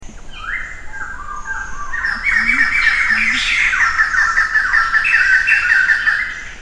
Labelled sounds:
White-crested Laughingthrush (Garrulax leucolophus)
- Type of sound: song
- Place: Khao Yai National Park, Thailand
- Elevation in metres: 780
- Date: 2017-03-25 09:30